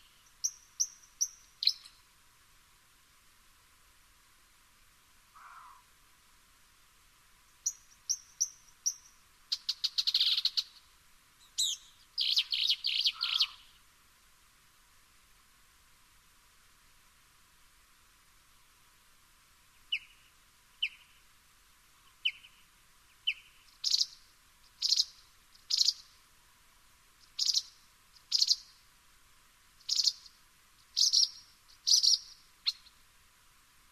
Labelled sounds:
Blyth's Reed Warbler (Acrocephalus dumetorum)
- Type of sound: song